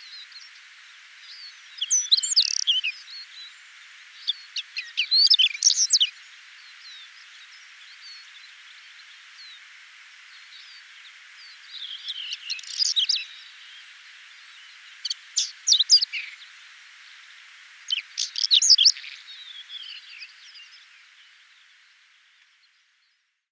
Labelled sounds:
Whinchat (Saxicola rubetra)
- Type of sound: song